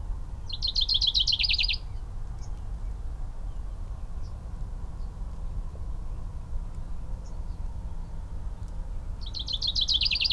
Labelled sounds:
Common Chaffinch (Fringilla coelebs)
- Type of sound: song